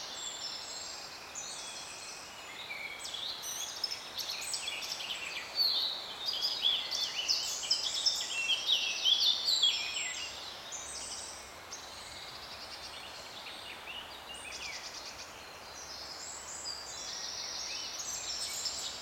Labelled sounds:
Eurasian Blackcap (Sylvia atricapilla)
- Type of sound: song